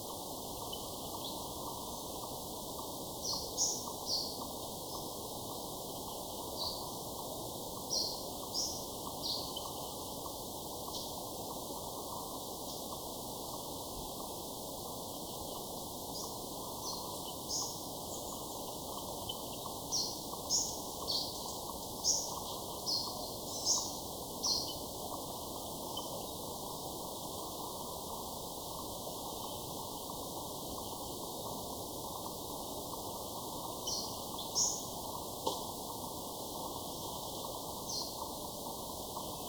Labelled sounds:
White-tailed Crested Flycatcher (Elminia albonotata)
- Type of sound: call